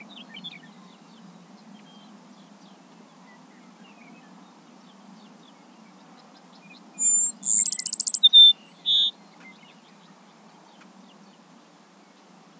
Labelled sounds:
Cassin's Sparrow (Peucaea cassinii)
- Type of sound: song